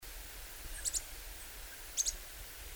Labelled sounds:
Sao Paulo Tyrannulet (Phylloscartes paulista)
- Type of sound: call
- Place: Casa de Pedra (camino a Agulhas Negras), PN Itatiaia, Rio de Janeiro, Brazil
- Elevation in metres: 1950
- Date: 2004-02-20
- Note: 99%. Mist